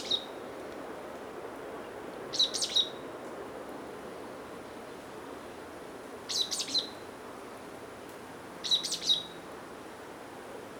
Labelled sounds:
Black Bulbul (Hypsipetes leucocephalus)
- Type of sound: song